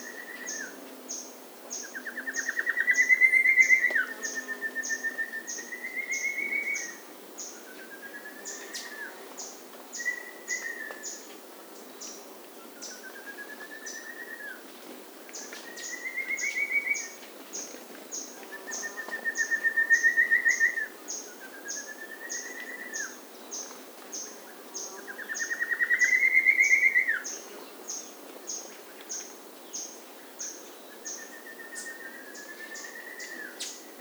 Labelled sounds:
Rusty-breasted Antpitta (Grallaricula ferrugineipectus)
- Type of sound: song